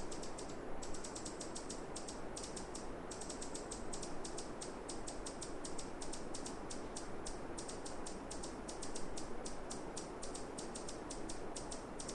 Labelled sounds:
Fork-tailed Woodnymph (Thalurania furcata)
- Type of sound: call